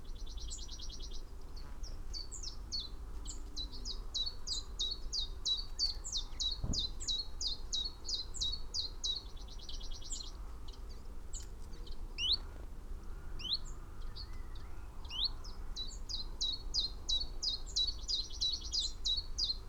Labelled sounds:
Common Chiffchaff (Phylloscopus collybita)